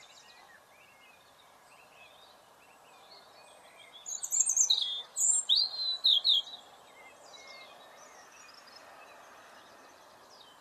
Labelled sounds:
European Robin (Erithacus rubecula)